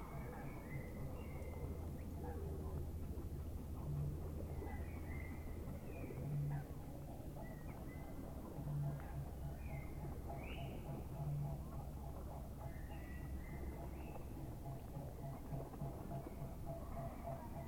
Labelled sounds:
Eurasian Bittern (Botaurus stellaris)
- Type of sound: song